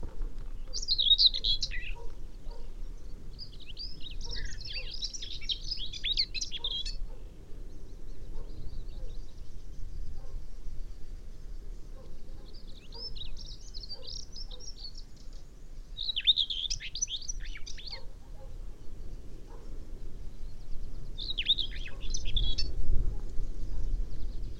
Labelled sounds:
Common Whitethroat (Curruca communis)
- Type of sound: imitation, song, mimicry/imitation
- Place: Derrynafinnia, County Cork, Ireland
- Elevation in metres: 10
- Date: 2021-05-02 10:00